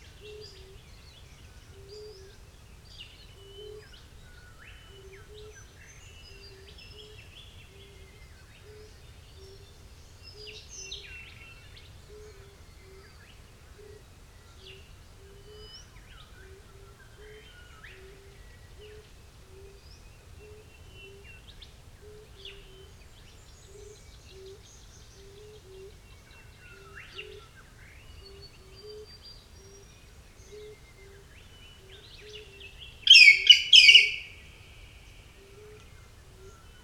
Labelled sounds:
Grey Currawong (Strepera versicolor)
- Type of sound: call